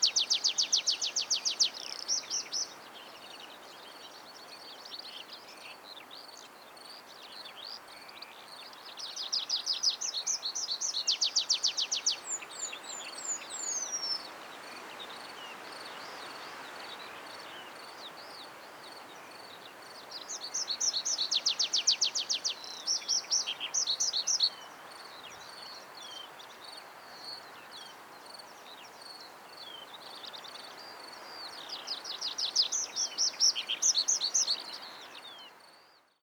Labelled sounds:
Tree Pipit (Anthus trivialis)
- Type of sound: song